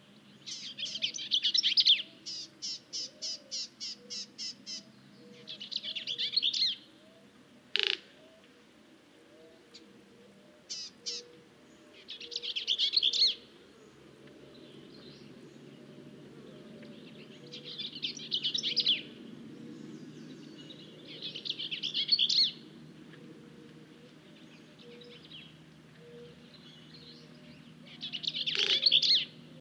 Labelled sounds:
Greater Roadrunner (Geococcyx californianus)
- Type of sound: bill rattle